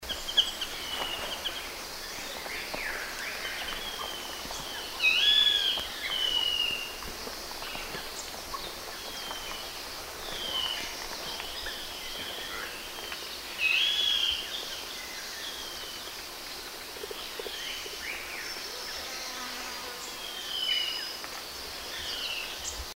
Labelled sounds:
White-throated Laughingthrush (Pterorhinus albogularis)
- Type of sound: call
- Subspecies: albogularis
- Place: Kori La, Mongar, Bhutan
- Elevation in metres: 2400
- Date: 2012-11-19 10:30